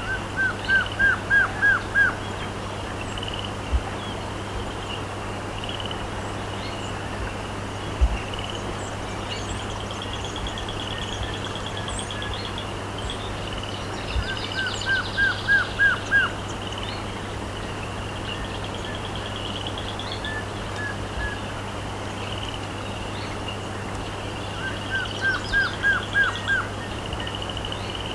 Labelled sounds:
Masked Trogon (Trogon personatus)
- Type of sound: call